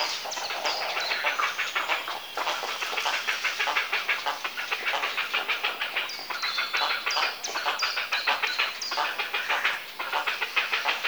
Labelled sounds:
Grey Heron (Ardea cinerea)